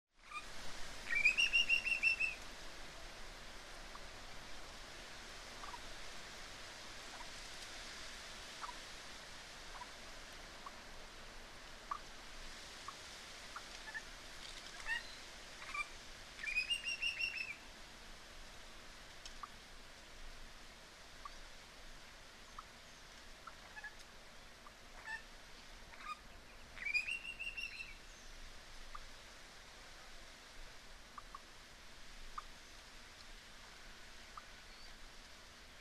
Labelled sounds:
Spiny-cheeked Honeyeater (Acanthagenys rufogularis)
- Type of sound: song and call
- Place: Patchewollock Bushland Reserve, Victoria, Australia
- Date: 2023-10-18 10:00